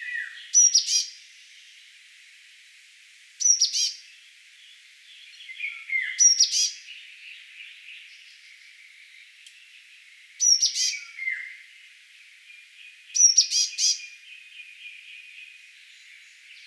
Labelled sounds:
Azure Tit (Cyanistes cyanus)
- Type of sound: call